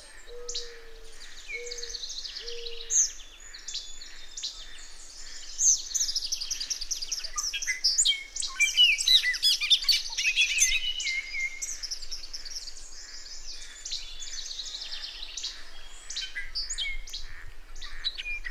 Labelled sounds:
Bobolink (Dolichonyx oryzivorus)
- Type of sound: song